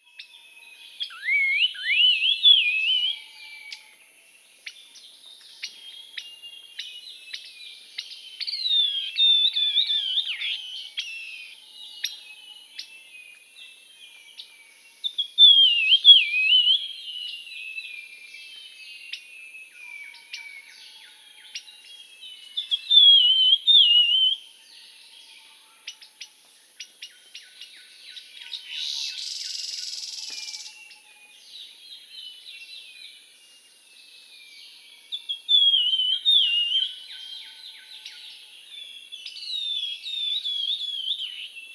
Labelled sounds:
Grey-headed Babbler (Stachyris poliocephala)
- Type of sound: call, song
- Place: Trail to Krung Ching Waterfall, Khao Luang National Park, Thailand
- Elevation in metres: 300
- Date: 2016-04-20 08:00